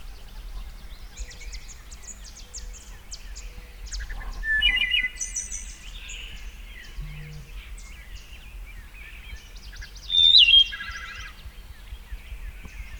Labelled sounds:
Wood Thrush (Hylocichla mustelina)
- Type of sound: song
- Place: Au Sable SF - Big Creek Rd, Michigan, United States
- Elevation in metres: 180
- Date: 2018-05-13 08:30